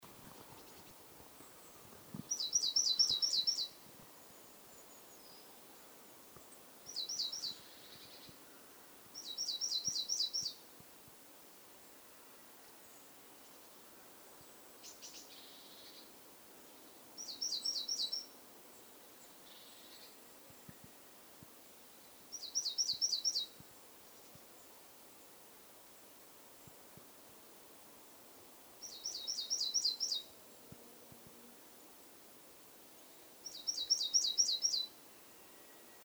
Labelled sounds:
Great Tit (Parus major)
- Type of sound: song
- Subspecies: newtoni
- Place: Beacon Hill, Northumberland, United Kingdom
- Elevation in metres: 184
- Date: 2011-01-18 09:00